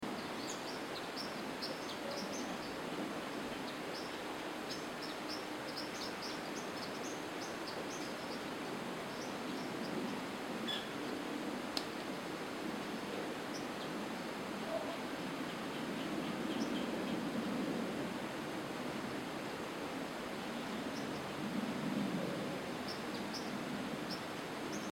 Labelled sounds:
Brown Gerygone (Gerygone mouki)
- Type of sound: call
- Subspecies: richmondi
- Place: Seal Rocks, Great Lakes Council, New South Wales, Australia
- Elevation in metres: 20
- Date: 2016-07-04 14:00
- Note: A bird calling from trees in a campground